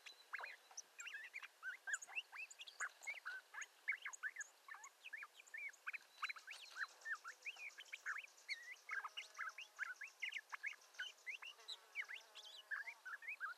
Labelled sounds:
Curve-billed Thrasher (Toxostoma curvirostre)
- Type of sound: whisper song